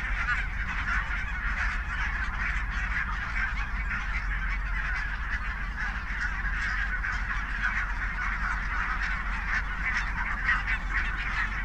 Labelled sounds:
Barnacle Goose (Branta leucopsis)